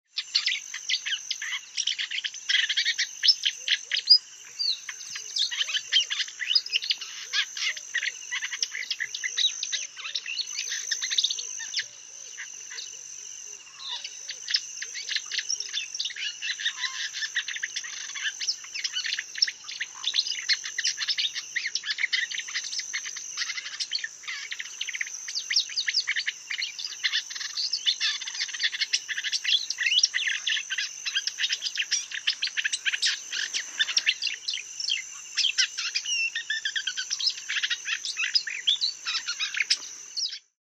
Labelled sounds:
Marsh Warbler (Acrocephalus palustris)